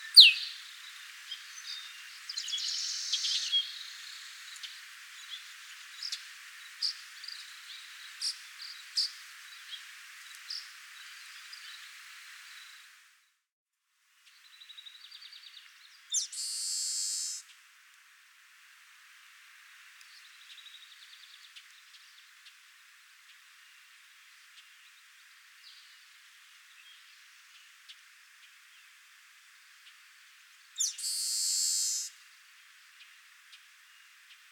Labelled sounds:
Yellow-winged Blackbird (Agelasticus thilius)